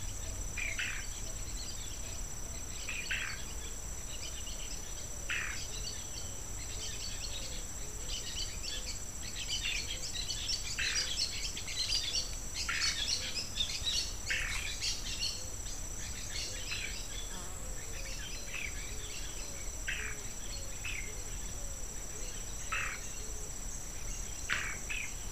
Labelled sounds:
Great Antshrike (Taraba major)
- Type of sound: alarm call, call
- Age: adult
- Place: Reserva do Setor Sítio de Recreio Caraíbas-Goiânia, Goiás, Brazil
- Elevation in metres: 750
- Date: 2024-02-27 17:36
- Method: in the hand